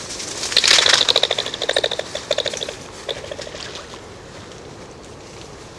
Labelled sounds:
Common Pheasant (Phasianus colchicus)
- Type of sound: flight call, wing beats
- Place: Herblay, Val-d'Oise, Île-de-France, France
- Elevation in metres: 20
- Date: 2020-11-28 08:00